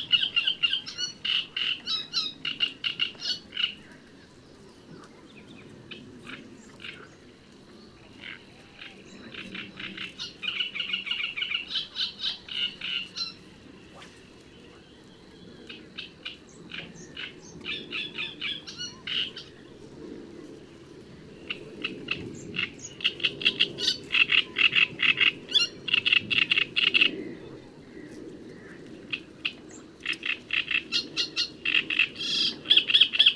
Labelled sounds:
Great Reed Warbler (Acrocephalus arundinaceus)
- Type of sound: song